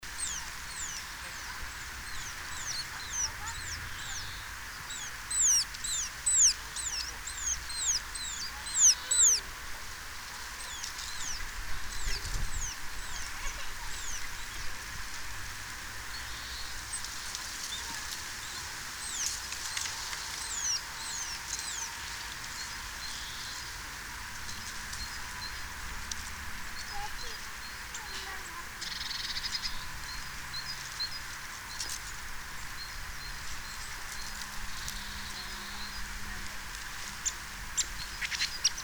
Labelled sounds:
Eurasian Nuthatch (Sitta europaea)
- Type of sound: song
- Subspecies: caesia
- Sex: female
- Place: Jabłonna (near Gmina Jabłonna), Legionowo County, Masovian Voivodeship, Poland
- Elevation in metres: 80
- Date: 2013-03-03 17:00
- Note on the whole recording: Unusual by lonely female very simmilar to S.e. europaea in presence of Blue Tit - the same as XC123537